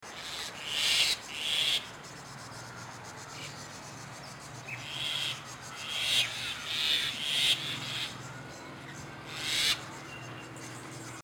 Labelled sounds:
Common Myna (Acridotheres tristis)
- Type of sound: call
- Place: Albert St/Sydney Rd (near Brunswick), Victoria, Australia
- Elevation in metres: 50
- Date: 2012-05-17 09:00
- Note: A group of birds feeding on a lawn